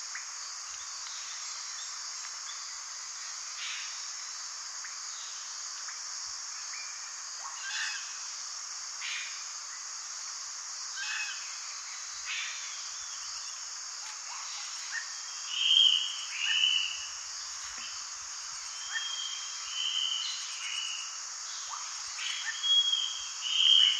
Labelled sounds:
Black-spotted Bare-eye (Phlegopsis nigromaculata)
- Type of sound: song